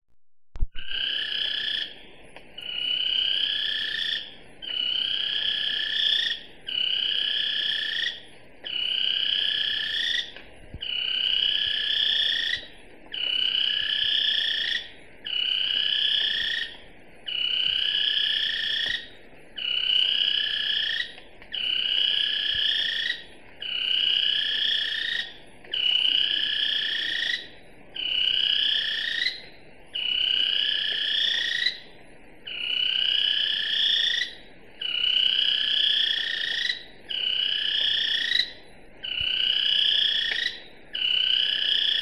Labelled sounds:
Spillmann's Tapaculo (Scytalopus spillmanni)
- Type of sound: call
- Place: Bellavista, Pichincha, Ecuador
- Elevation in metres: 2300
- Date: 2013-02-14 15:30